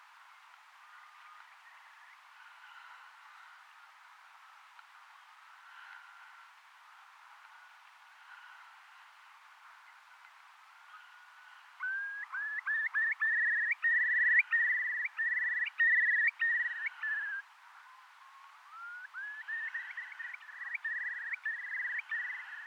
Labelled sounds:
Eurasian Curlew (Numenius arquata)